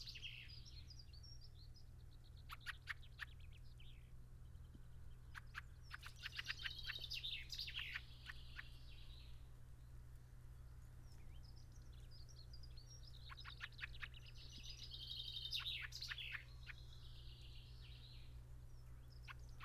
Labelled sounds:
Fieldfare (Turdus pilaris)
- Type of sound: call
- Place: Ryedale District (near West Heslerton), North Yorkshire, England, United Kingdom
- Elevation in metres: 160
- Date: 2018-04-09 05:31